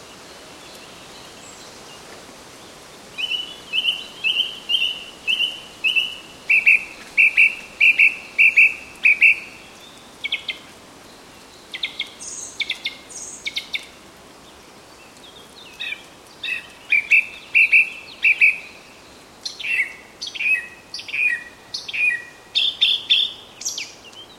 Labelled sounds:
Song Thrush (Turdus philomelos)
- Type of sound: song